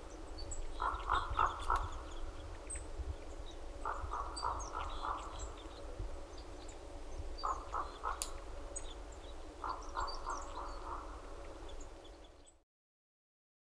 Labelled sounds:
Northern Raven (Corvus corax)
- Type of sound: flight call